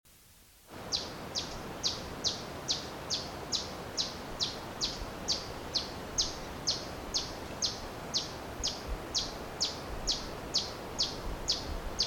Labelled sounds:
Common Bush Tanager (Chlorospingus flavopectus)
- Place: Vereda Carrizal, Sisavita, Colombia
- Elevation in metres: 2150
- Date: 2002-03-03